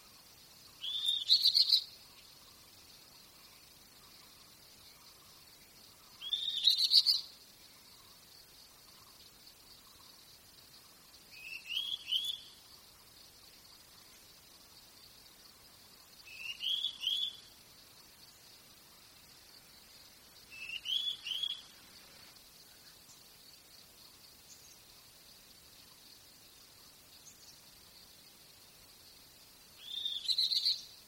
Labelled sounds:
Spot-necked Babbler (Stachyris strialata)